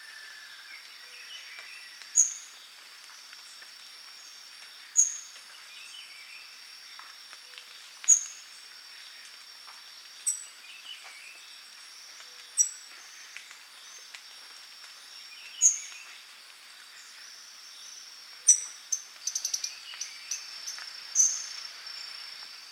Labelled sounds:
Buff-throated Saltator (Saltator maximus)